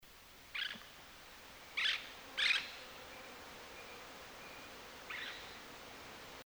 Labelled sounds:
Olive-throated Parakeet (Eupsittula nana)
- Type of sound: call
- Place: Rio Bravo Research Area, Orange Walk Dist., Belize
- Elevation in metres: 100
- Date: 1994-02-18
- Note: Natural calls from flyby bird